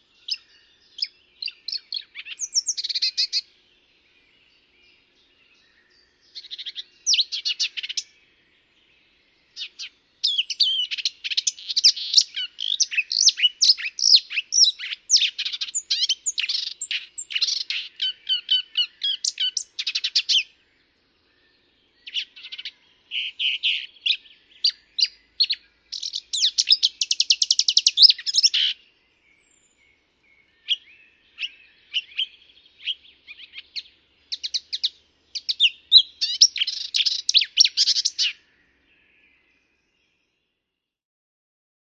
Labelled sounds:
Marsh Warbler (Acrocephalus palustris)
- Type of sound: song